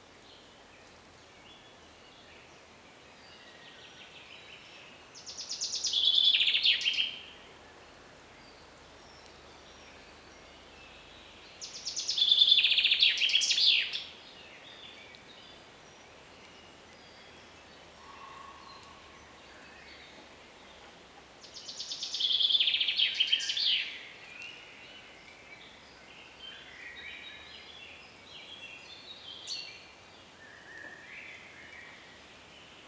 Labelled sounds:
Common Chaffinch (Fringilla coelebs)
- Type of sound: song